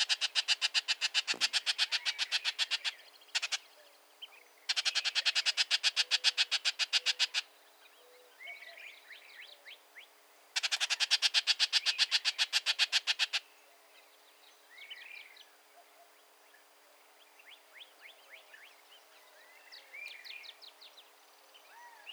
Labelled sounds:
Bullock's Oriole (Icterus bullockii)